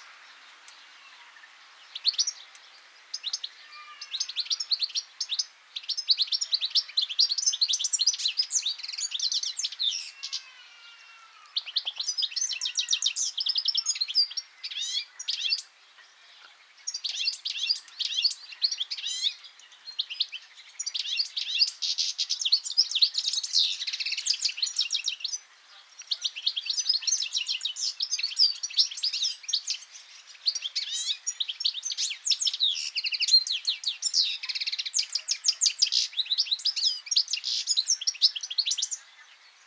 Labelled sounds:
European Goldfinch (Carduelis carduelis)
- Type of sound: song